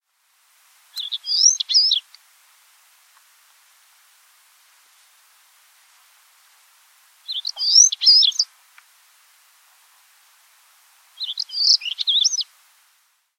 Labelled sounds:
African Stonechat (Saxicola torquatus)
- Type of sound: song
- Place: Shaw Park, Bathurst District, Eastern Cape, South Africa
- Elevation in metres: 70
- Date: 2018-08-25 09:13